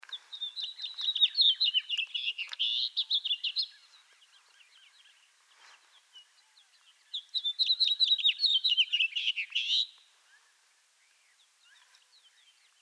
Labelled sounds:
House Finch (Haemorhous mexicanus)
- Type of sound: song
- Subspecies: frontalis
- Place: Palo Blanco Drive, Organ Pipe Cactus N.M., Pima County, Arizona, United States
- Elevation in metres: 500
- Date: 2019-02-28 08:01